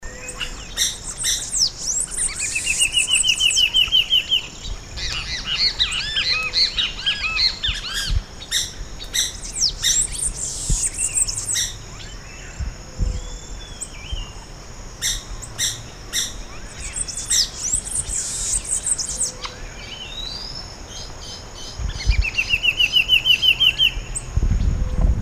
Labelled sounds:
Green-backed Becard (Pachyramphus viridis)
- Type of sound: song
- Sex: female, male
- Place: Parauapebas, Para, Brazil
- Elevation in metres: 650
- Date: 2012-04-10 08:30